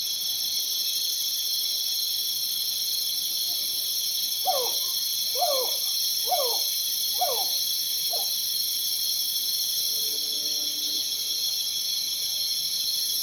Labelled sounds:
Mottled Owl (Strix virgata)
- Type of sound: song
- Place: Lebrija, Santander, Colombia
- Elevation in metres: 1000
- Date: 2017-06-23 19:49